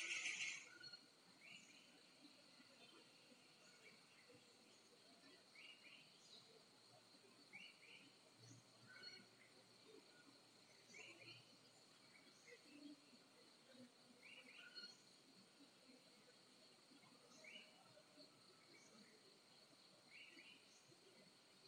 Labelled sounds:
Rufous Treepie (Dendrocitta vagabunda)
- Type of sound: song